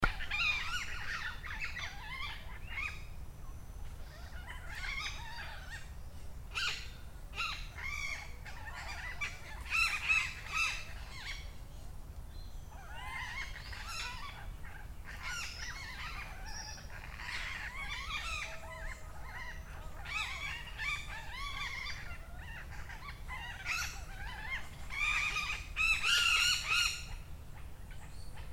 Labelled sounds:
Red-bellied Macaw (Orthopsittaca manilatus)
- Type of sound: song
- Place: El Remanso, vereda Iquía (Tauramena, Casanare), Colombia
- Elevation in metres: 255
- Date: 2015-05-14 06:59